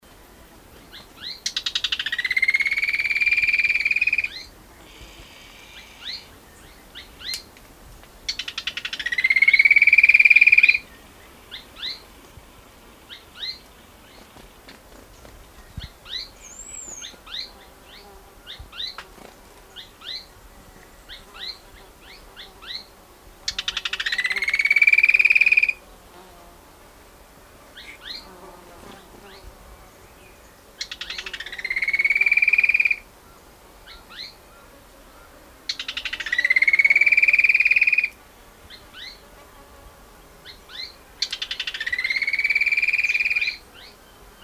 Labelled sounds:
Trilling Gnatwren (Ramphocaenus melanurus)
- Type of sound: song
- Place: RNA Arrierito Antioqueño, Anorí, Antioquia, Colombia
- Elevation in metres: 1800
- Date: 2009-02-11 11:00